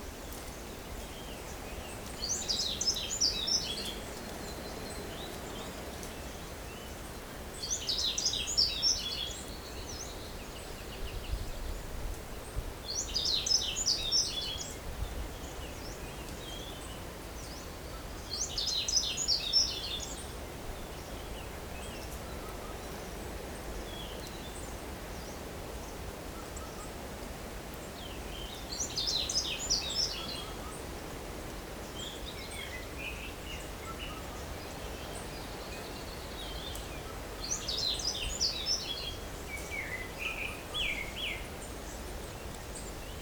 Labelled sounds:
Yellow-throated Bunting (Emberiza elegans)
- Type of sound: song